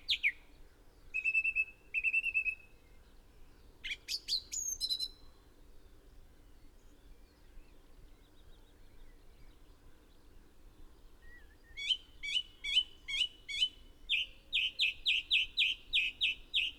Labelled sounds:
Song Thrush (Turdus philomelos)
- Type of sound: song